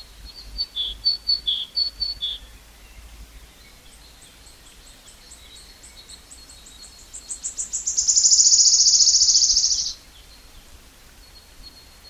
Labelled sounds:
Wood Warbler (Phylloscopus sibilatrix)